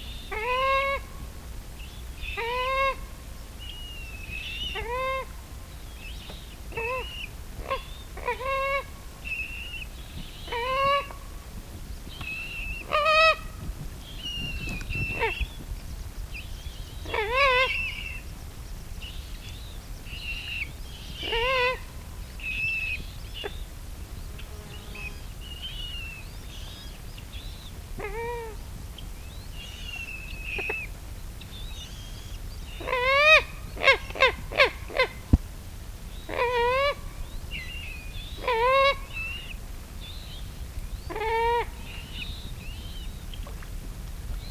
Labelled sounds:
Common Gallinule (Gallinula galeata)